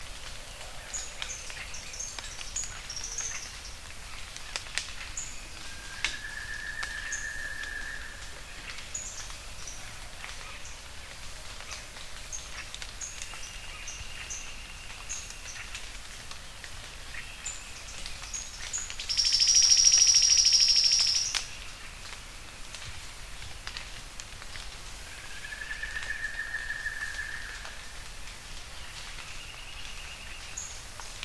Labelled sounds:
Sharp-billed Treehunter (Heliobletus contaminatus)
- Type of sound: song
- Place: Intervales National Park, Sao Paulo, Brazil
- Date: 2004-08-07 07:15
- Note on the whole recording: ID certainty 100%. (Archiv. tape 332 side B track 12 seq. A)